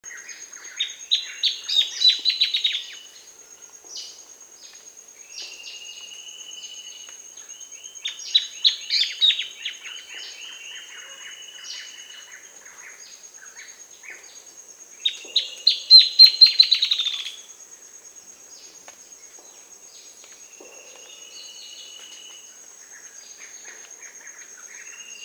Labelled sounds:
Striated Antbird (Drymophila devillei)
- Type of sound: song
- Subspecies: subochracea
- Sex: male
- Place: Cristalino Jungle Lodge, MT, Brazil
- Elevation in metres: 260
- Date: 2003-04-06 07:56
- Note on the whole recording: terra firme forest with bamboo - same birds as in XC211873, after playback of that recording